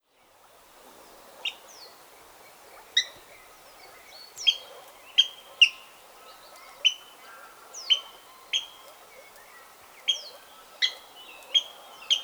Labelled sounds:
Water Rail (Rallus aquaticus)
- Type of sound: alarm call, call
- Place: Noarootsi Parish, Lääne maakond, Estonia
- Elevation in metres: 0
- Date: 2020-04-21 21:00
- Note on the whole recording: Tik-calls